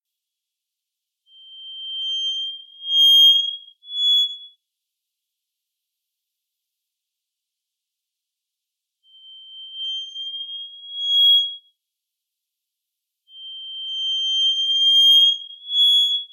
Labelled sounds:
Black-and-gold Cotinga (Lipaugus ater)
- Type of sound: song
- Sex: male
- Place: Macaé de Cima, Nova Friburgo, RJ, Brazil
- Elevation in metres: 1000
- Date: 2015-08-24 14:00